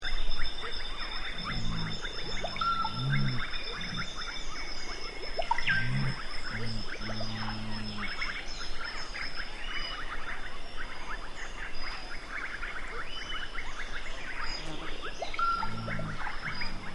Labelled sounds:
Razor-billed Curassow (Mitu tuberosum)
- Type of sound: song
- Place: Manu Learning Center, Madre de Dios, Peru
- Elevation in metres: 500
- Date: 2011-07-10 06:00